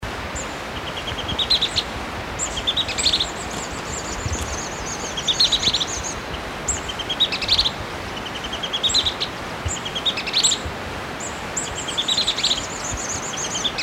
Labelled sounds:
Mouse-colored Tyrannulet (Phaeomyias murina)
- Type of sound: dawn song
- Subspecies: incomta
- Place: Imbabura: 12 km N Salinas, near turnoff to La Concepción, Ecuador
- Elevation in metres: 1300
- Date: 2012-02-26 05:55
- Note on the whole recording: (ssp presumed). First sound recording from W Ecuador